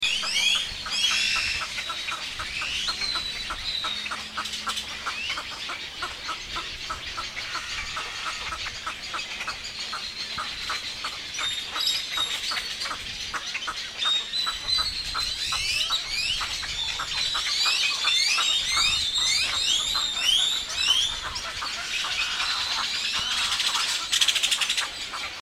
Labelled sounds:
Western Cattle Egret (Bubulcus ibis)
- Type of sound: call
- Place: Juan Hombron, Cocle Province, Panama
- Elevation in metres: 20
- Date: 2010-06-30 09:00
- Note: The only call I could be certain of in a raucous rookery